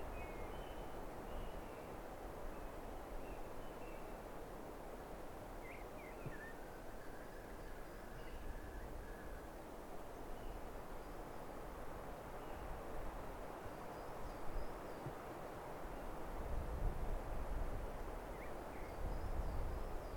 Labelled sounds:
Common Blackbird (Turdus merula)